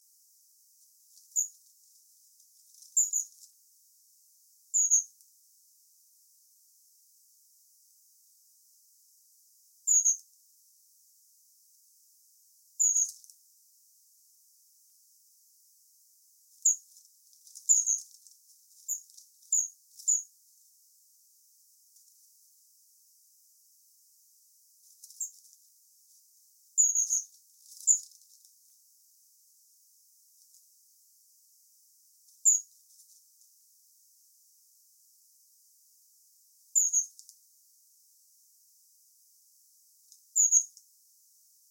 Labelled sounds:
Long-tailed Tit (Aegithalos caudatus)
- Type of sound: call
- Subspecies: caudatus
- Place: Straumsbukta SNI, Norway
- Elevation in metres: 10
- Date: 2016-10-16 12:00
- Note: H5 and Telinga, Recording made during ringing/banding of the 2 birds as they were calling in cotton bags awaiting handling